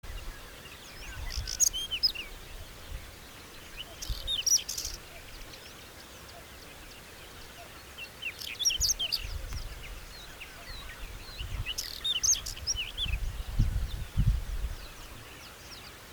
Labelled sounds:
Whinchat (Saxicola rubetra)
- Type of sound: song
- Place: Khvadukasy, Krasnochetayskiy rayon, Chuvashia, Russian Federation
- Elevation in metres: 60
- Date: 2017-05-27 04:00